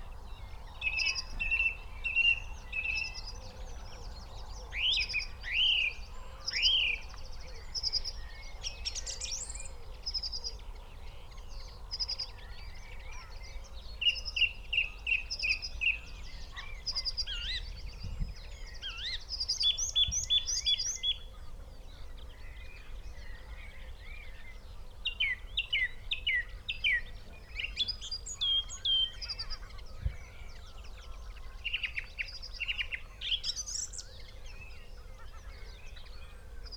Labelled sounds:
Song Thrush (Turdus philomelos)
- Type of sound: song